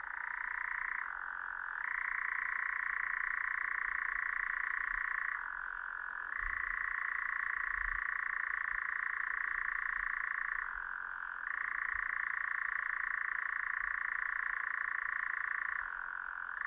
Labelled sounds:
European Nightjar (Caprimulgus europaeus)